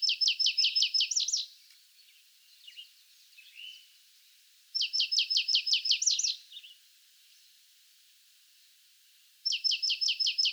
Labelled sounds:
Dark-eyed Junco (Junco hyemalis)
- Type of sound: song